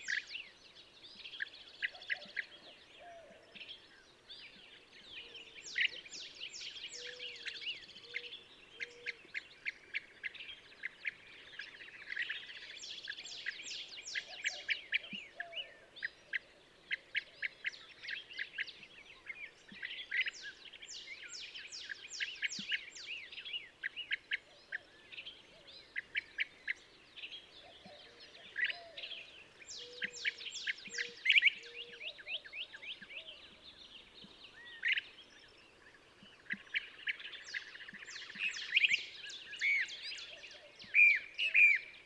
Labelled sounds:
Brown-crested Flycatcher (Myiarchus tyrannulus)
- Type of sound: call